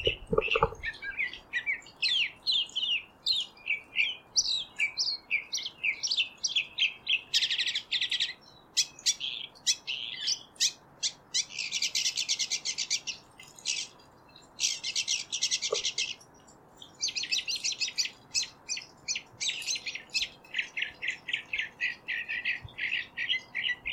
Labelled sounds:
Northern Mockingbird (Mimus polyglottos)
- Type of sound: song